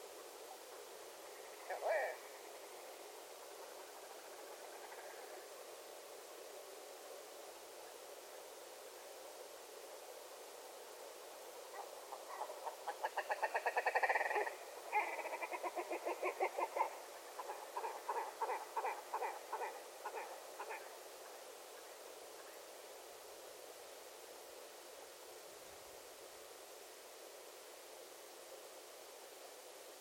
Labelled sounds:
Willow Ptarmigan (Lagopus lagopus)